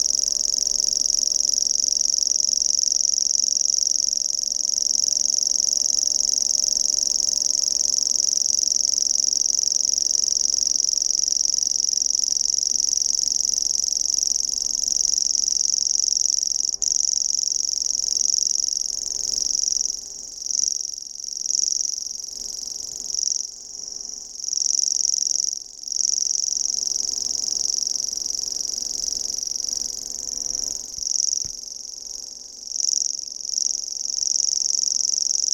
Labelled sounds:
Common Grasshopper Warbler (Locustella naevia)
- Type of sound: song